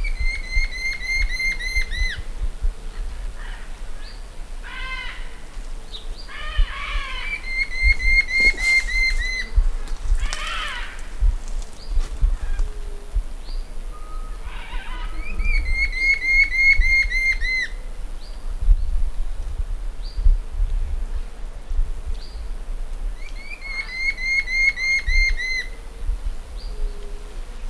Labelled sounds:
Red-billed Scythebill (Campylorhamphus trochilirostris)
- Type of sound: song